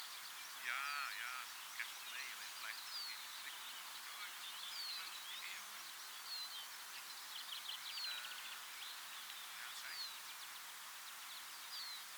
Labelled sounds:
Eurasian Siskin (Spinus spinus)
- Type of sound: flight call
- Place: Leusden, Leusden, Utrecht, Netherlands
- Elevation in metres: 10
- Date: 2022-04-22 07:36
- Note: 7 x flightcall of spinus spinus (siskin)?